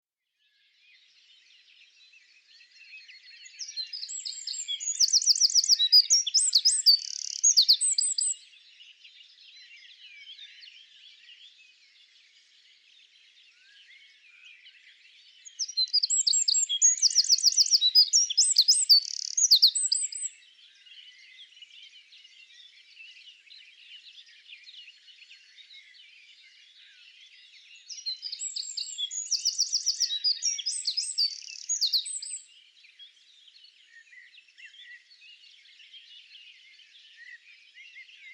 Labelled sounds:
Eurasian Wren (Troglodytes troglodytes)
- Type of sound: song
- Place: Waharday, Luxembourg, Belgium
- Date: 2007-05-14 05:30